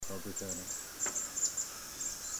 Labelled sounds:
Vernal Hanging Parrot (Loriculus vernalis)
- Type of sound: call
- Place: Sancordem VP (near Surla), North Goa, Goa, India
- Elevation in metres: 60
- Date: 2014-05-10 07:00